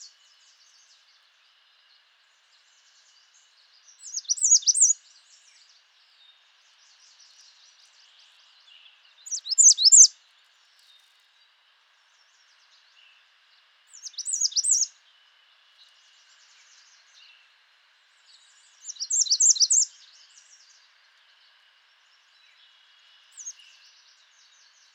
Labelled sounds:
American Redstart (Setophaga ruticilla)
- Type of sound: song